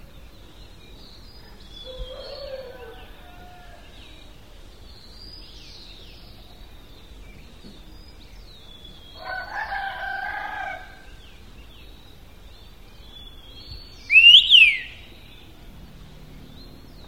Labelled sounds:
Black-billed Shrike-Tyrant (Agriornis montanus)
- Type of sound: dawn song